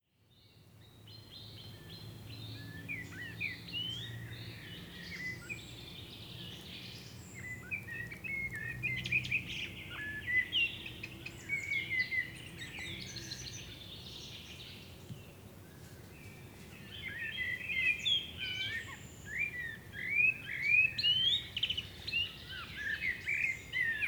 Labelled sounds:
Common Blackbird (Turdus merula)
- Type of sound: song
- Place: Naturpark Stromberg-Heuchelberg, Baden-Württemberg, Germany
- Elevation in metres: 400
- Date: 2020-05-30 20:46
- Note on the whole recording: Unattended recording from frequently used forest track in mixed forest. Equipment: Sony PCM-D100. Not exact location. Extract of XC686447